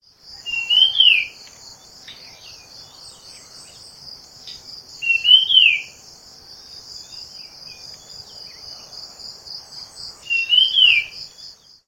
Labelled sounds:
Puff-throated Babbler (Pellorneum ruficeps)
- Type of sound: song
- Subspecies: acrum
- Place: Tambon Khao Khram, Amphoe Mueang Krabi, Chang Wat Krabi, Thailand
- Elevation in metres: 20
- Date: 2008-12-23 07:00